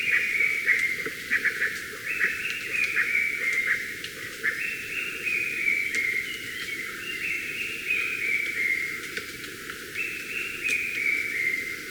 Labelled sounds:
Barred Long-tailed Cuckoo (Cercococcyx montanus)
- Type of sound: song